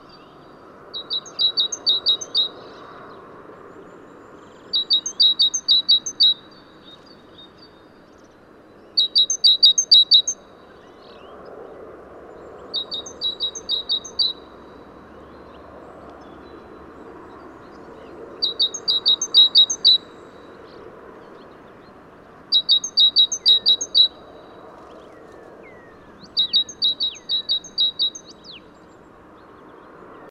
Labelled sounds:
Great Tit (Parus major)
- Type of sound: song